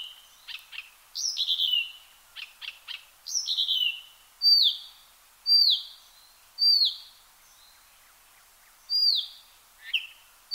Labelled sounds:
Blyth's Reed Warbler (Acrocephalus dumetorum)